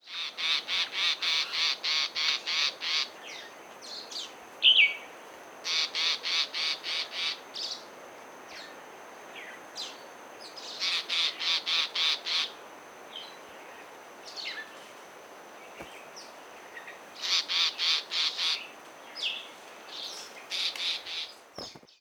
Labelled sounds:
Mascarene Paradise Flycatcher (Terpsiphone bourbonnensis)
- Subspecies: desolata
- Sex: female
- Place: Savanne Hiking Trail, Black River Gorges National Park, Black River Gorges National Park, Savanne District, Mauritius
- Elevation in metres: 700
- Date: 2017-10-05 15:10